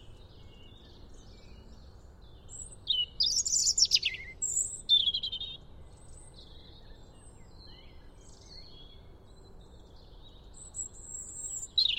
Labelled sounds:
European Robin (Erithacus rubecula)
- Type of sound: song